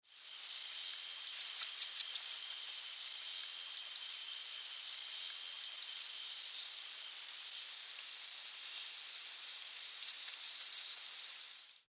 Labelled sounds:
Saffron-billed Sparrow (Arremon flavirostris)
- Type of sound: song
- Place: PN Iguazu, Sendero Macuco, Misiones, Argentina
- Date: 1995-10-12